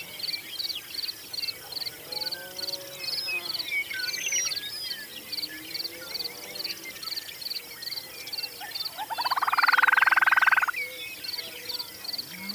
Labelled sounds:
Upland Sandpiper (Bartramia longicauda)
- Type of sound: call